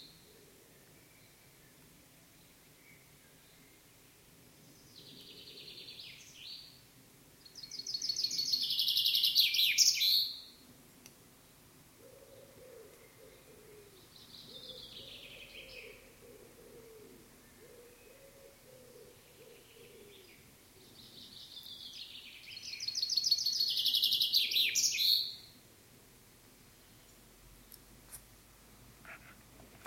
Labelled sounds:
Common Chaffinch (Fringilla coelebs)
- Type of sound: song